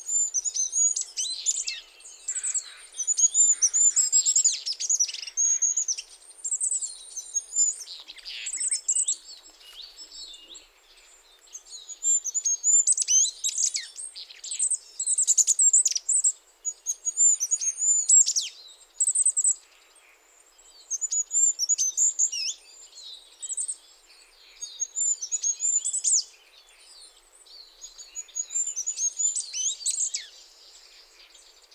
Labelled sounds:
Goldcrest (Regulus regulus)